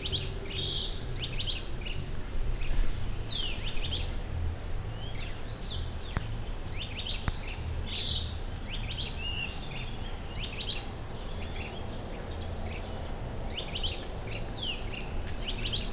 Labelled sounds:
Sooty-headed Tyrannulet (Phyllomyias griseiceps)
- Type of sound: song